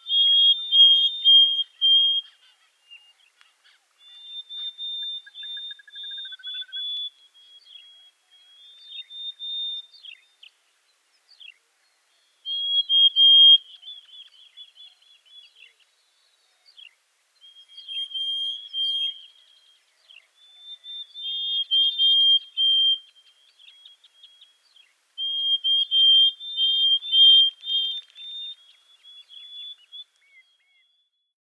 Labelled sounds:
Pied Honeyeater (Certhionyx variegatus)
- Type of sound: song